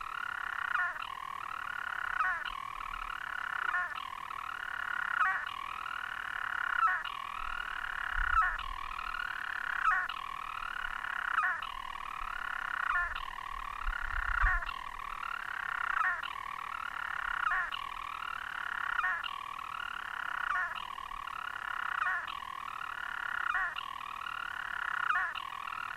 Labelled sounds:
European Storm Petrel (Hydrobates pelagicus)
- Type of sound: song